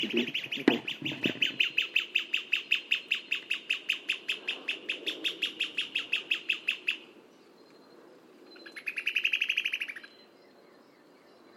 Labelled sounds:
Great Xenops (Megaxenops parnaguae)
- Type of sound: call, song
- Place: Crato, Ceará, Brazil
- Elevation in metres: 950
- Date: 2017-03-04 06:00